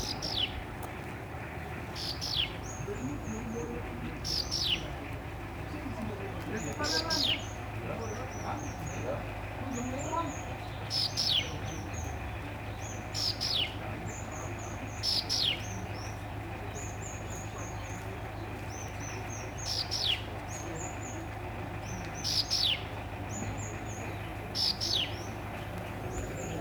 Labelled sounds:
Madagascar Wagtail (Motacilla flaviventris)
- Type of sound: song
- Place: Moramanga District, Lisitra ny tanàna ny Madagasikara ara-paritàny, Madagascar
- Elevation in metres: 950
- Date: 2018-10-17 05:07
- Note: Singing from rooftop. Diesel engine of car in background, common soundscape pollution in Madagascar